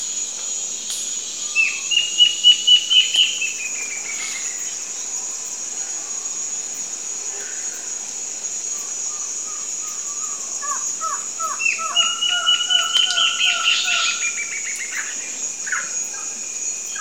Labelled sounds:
Rondonia Warbling Antbird (Hypocnemis ochrogyna)
- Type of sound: song
- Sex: male
- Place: Jaci-Paraná, Porto Velho, Rondônia, Brazil
- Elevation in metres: 120
- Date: 2018-07-27 09:30